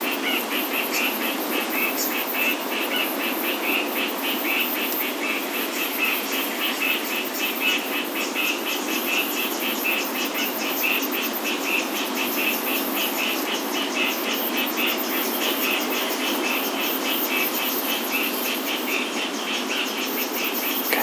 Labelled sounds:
Mountain Greenbul (Arizelocichla nigriceps)
- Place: Rubanda (near Luhizha), Rubanda, Mkoa wa Magharibi, Uganda
- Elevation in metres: 2200
- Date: 2023-05-03 07:30